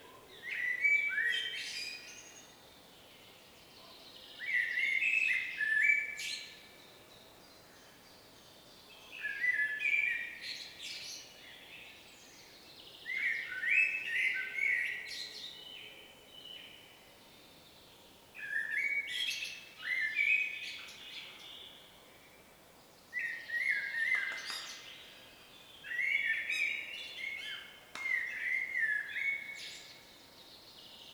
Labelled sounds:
Common Blackbird (Turdus merula)
- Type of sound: song